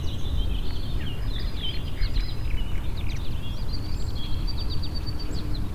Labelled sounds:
Purple Martin (Progne subis)
- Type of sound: call
- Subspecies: subis
- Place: Croton Point Park, Croton-on-Hudson, Westchester County, New York, United States
- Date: 2018-05-16 09:50
- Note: Calls while feeding near the Martin house. Small colony has bred here for a few years at least